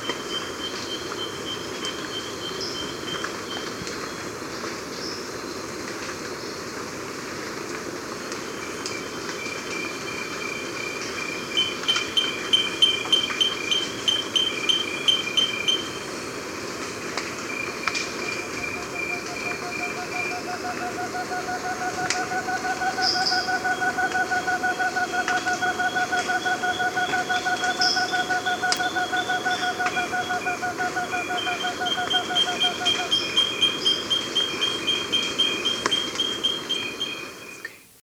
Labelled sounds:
Rufescent Screech Owl (Megascops ingens)
- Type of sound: song